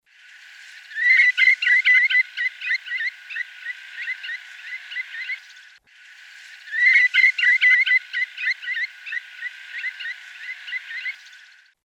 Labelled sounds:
Rufous-bellied Seedsnipe (Attagis gayi)
- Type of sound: flight call
- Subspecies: latreillii
- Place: Napo: antennas above Papallacta Pass, Ecuador
- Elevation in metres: 4400